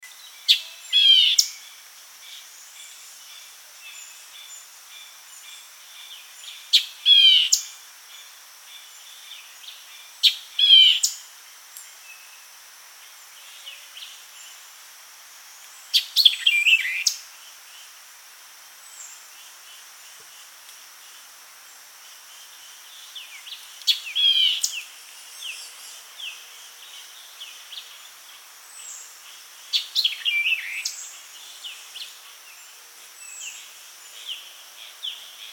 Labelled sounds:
White-eyed Vireo (Vireo griseus)
- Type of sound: song
- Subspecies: griseus
- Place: Mandarin Park, Jacksonville, Duval, Florida, United States
- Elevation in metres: 1
- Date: 2010-05-24 08:10
- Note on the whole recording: Blue Jay mimicry?